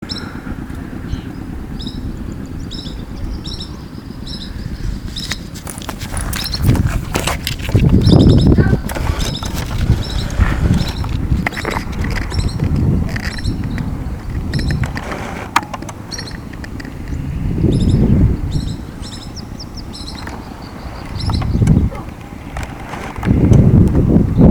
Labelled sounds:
Pied Kingfisher (Ceryle rudis)
- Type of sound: call
- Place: tx. Ninh Hòa, Khánh Hòa, Vietnam
- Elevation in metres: 10
- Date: 2016-01-08 09:00